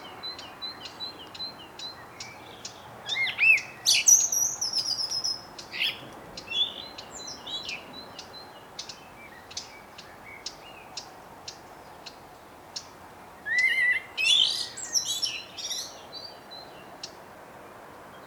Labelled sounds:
Common Blackbird (Turdus merula)
- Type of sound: song